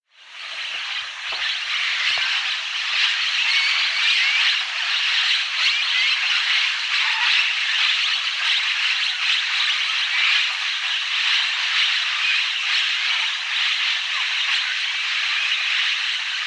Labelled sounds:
Blue-headed Parrot (Pionus menstruus)
- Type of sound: ID certainty 100%. (Archiv. tape 544 side A track 45 seq. A)